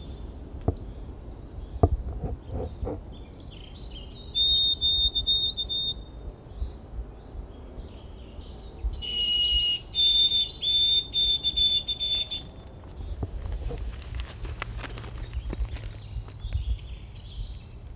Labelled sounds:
White-throated Sparrow (Zonotrichia albicollis)
- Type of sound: song